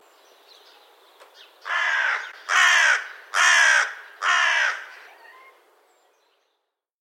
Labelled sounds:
Carrion Crow (Corvus corone)
- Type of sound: call, flight call
- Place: Bern BE, Switzerland
- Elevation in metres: 550
- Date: 2015-03-05 09:00